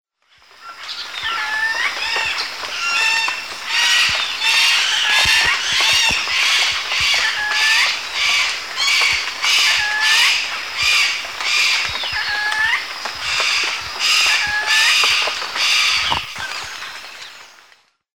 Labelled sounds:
Black Caracara (Daptrius ater)
- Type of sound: call, calls
- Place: Pastaza: Kapawi area, Ecuador
- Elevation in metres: 250